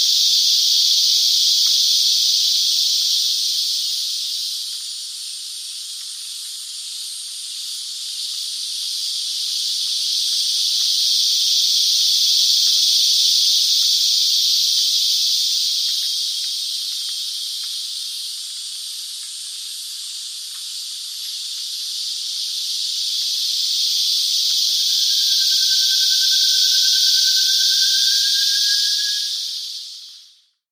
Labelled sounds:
Black-headed Antthrush (Formicarius nigricapillus)
- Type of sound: song